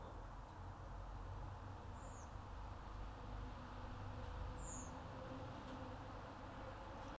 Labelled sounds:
Redwing (Turdus iliacus)
- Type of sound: nocturnal flight call
- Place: Orcines, Puy-de-Dôme, Auvergne-Rhône-Alpes, France
- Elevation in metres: 1400
- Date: 2022-11-30 21:00
- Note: Please confirm me the identification